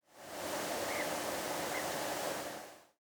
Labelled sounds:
Black-headed Gull (Chroicocephalus ridibundus)
- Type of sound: nocturnal flight call
- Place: Cordes-sur-Ciel, Tarn, Occitanie, France
- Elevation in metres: 280
- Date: 2022-03-03 23:50
- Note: High-pass filtered. hd-p2 + em272 clippy xlr + 30cm eo parabola